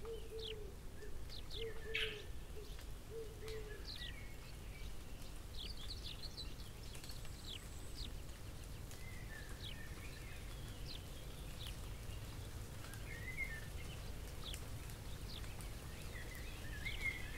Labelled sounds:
Common Blackbird (Turdus merula)
- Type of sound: nest call